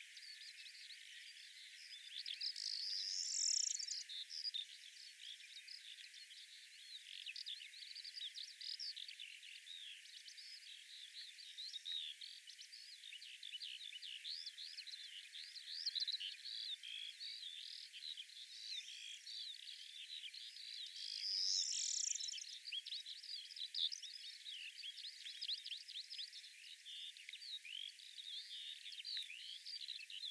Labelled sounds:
Eurasian Skylark (Alauda arvensis)